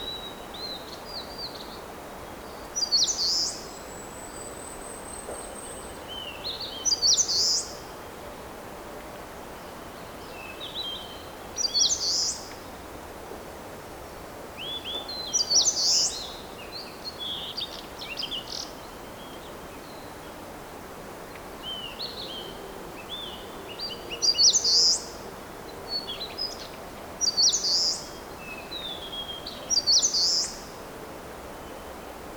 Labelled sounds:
Eastern Crowned Warbler (Phylloscopus coronatus)
- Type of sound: call